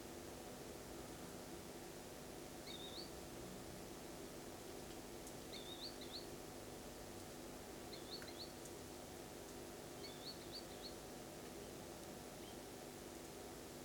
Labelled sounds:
Green Sandpiper (Tringa ochropus)
- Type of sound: call, flight call, nocturnal flight call
- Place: Wijk bij Duurstede, Utrecht, Netherlands
- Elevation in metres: 4
- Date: 2021-07-21 02:28